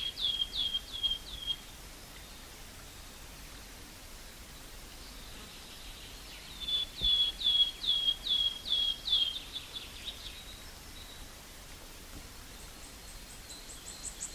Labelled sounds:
Wood Warbler (Phylloscopus sibilatrix)